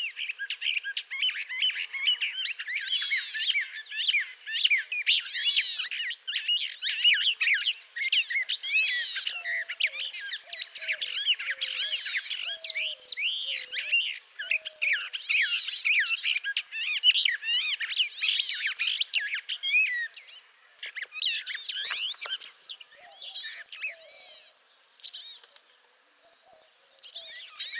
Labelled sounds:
Blue-grey Gnatcatcher (Polioptila caerulea)